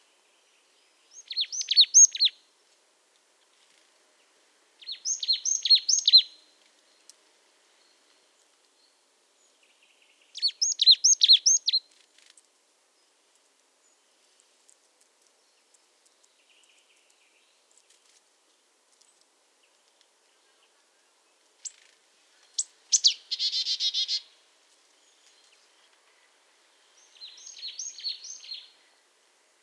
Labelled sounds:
Marsh Tit (Poecile palustris)
- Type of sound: call, song
- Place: Forêt Domaniale des Trois Pignons (near Arbonne-la-Forêt), Seine-et-Marne, Île-de-France, France
- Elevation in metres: 70
- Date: 2019-02-23 08:00